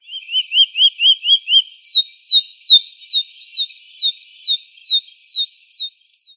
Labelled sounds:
Kalahari Scrub Robin (Cercotrichas paena)
- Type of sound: call
- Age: adult
- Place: City of Matlosana, Southern DC, North West, South Africa
- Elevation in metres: 1400
- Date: 2020-11-03 09:00
- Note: Calling from thornveld